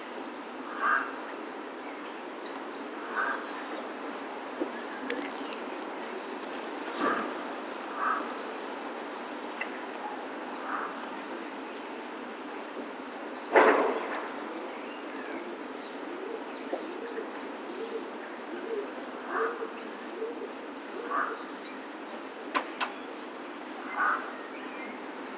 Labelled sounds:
Rook (Corvus frugilegus)
- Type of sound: call